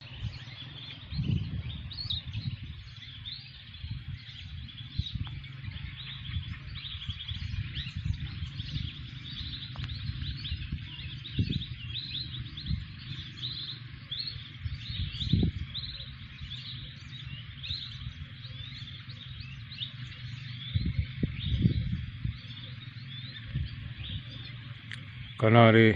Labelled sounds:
Yellow-crowned Canary (Serinus flavivertex)
- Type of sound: call
- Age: adult
- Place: Mandegee farm, oloitoktok, Kenya
- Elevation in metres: 1500
- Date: 2021-12-12 8:49
- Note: different birds calling after being flushed foraging in open fields